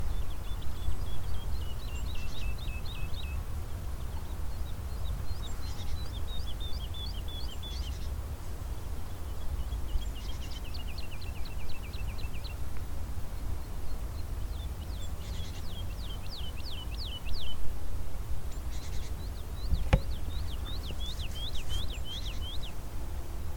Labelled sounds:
Woodlark (Lullula arborea)
- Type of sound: song
- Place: Alt Camp (near El Pla de Santa Maria), Tarragona, Catalunya, Spain
- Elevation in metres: 320
- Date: 2021-04-01 11:00
- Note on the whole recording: amplified +dB